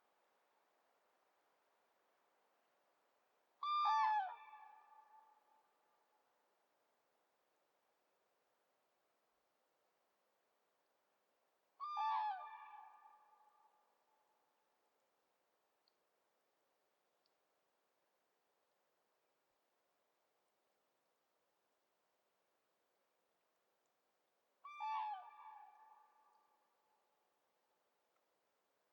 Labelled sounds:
Common Crane (Grus grus)
- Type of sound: call